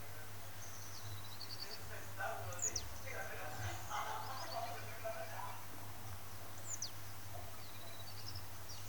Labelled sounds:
Marsh Tit (Poecile palustris)
- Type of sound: flight call
- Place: Alta Ribagorça (near Tahull), Lérida, Cataluña, Spain
- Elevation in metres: 1500
- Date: 2023-10-14 07:10
- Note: NocMig in Catalan Pirinees